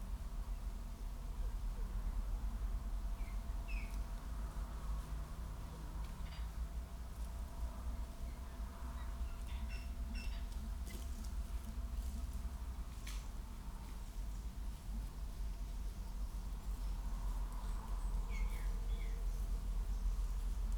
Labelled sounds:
Common Pheasant (Phasianus colchicus)